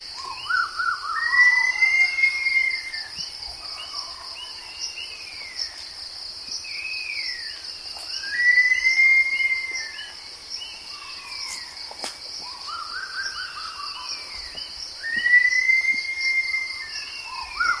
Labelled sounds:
Green-backed Kingfisher (Actenoides monachus)
- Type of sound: song
- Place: Tambun, West Dumoga, North Sulawesi, Indonesia
- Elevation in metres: 160
- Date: 2014-09-15 05:30